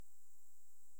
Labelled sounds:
Dark Bush-cricket (Pholidoptera griseoaptera)
- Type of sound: calling song
- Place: Vaals, Vijlen, Groenenweg, Netherlands
- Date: 2017-09-16 03:30